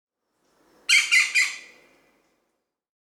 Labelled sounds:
European Green Woodpecker (Picus viridis)
- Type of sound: call
- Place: L'âne qui vole (near Cordes-sur-Ciel), Tarn, Occitanie, France
- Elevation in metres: 180
- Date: 2022-09-18 07:20